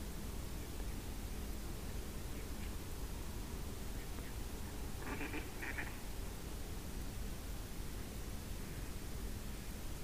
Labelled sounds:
Mallard (Anas platyrhynchos)
- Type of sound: call
- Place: Linden, Cuijk, Noord-Brabant, Netherlands
- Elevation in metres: 10
- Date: 2021-04-30 03:45